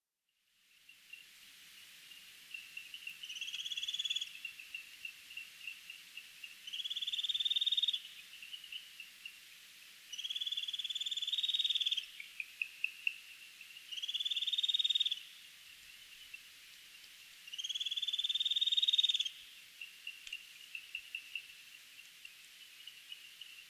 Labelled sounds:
Eye-ringed Thistletail (Asthenes palpebralis)
- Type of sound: song
- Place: Carrizales bridge area, Junín, Peru
- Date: 2008-08-07 12:00
- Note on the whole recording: ID certainty 100%. (Archiv. tape 538 side A track 164 seq. D)